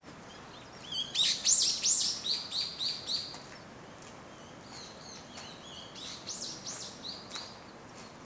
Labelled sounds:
Brown-eared Bulbul (Hypsipetes amaurotis)
- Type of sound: flight call
- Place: Kyoto, Kyoto, Japan
- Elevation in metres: 40
- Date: 2012-05-28 13:00